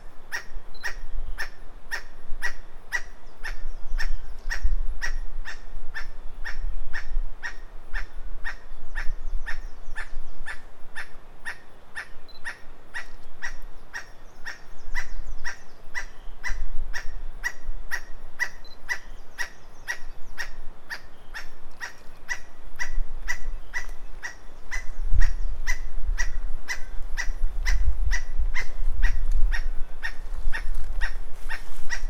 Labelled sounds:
White-throated Toucanet (Aulacorhynchus albivitta)
- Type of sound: song